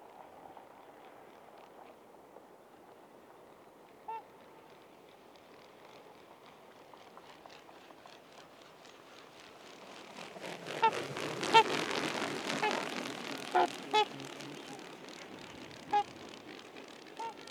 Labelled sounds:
Trumpeter Swan (Cygnus buccinator)
- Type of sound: flight call